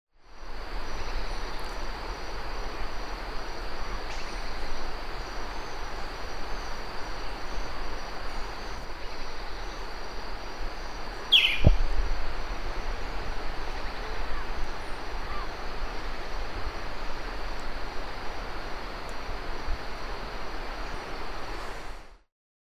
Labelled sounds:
Tschudi's Woodcreeper (Xiphorhynchus chunchotambo)
- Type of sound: call
- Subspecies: brevirostris
- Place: Refugio Los Volcanes, Bolivia
- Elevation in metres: 1100
- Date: 2018-09-09 18:00
- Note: Vocalizations from two birds at dusk in semi-humid foothill forest. One bird is giving several chatter calls off-mic, the other gives a single "chirp" note on-mic